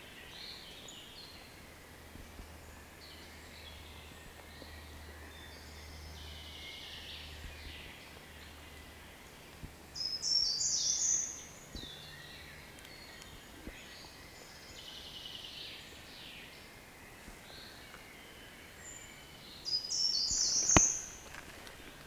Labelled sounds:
Short-toed Treecreeper (Certhia brachydactyla)
- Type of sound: song